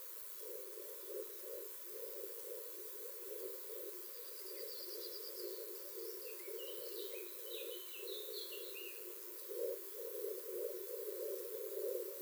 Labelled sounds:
Eurasian Blackcap (Sylvia atricapilla)
- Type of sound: song